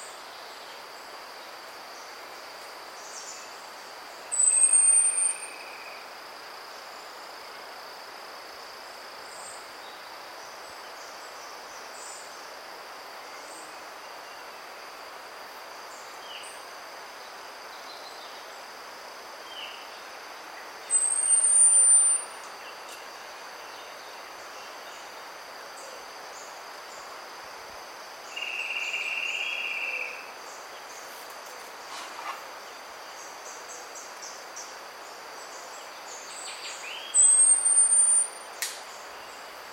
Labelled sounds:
Timor Stubtail (Urosphena subulata)